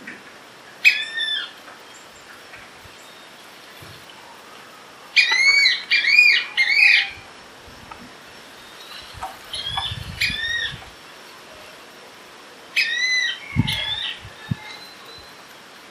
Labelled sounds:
Narrow-billed Woodcreeper (Lepidocolaptes angustirostris)